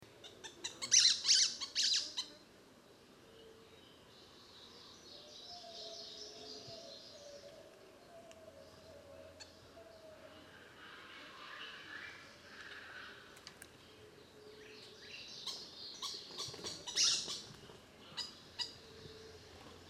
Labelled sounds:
Sulphur-bellied Flycatcher (Myiodynastes luteiventris)
- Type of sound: call
- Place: Minas Nuevas, Álamos, Sonora, Mexico
- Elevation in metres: 500
- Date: 2019-07-22 08:30
- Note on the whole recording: multiple birds with a fight, aerial with bill snaps (after 0:19) and chases; Arroyo Aguamarina